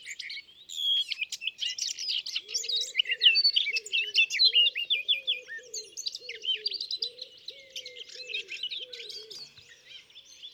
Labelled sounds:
Lesser Whitethroat (Curruca curruca)
- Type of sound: lekking/play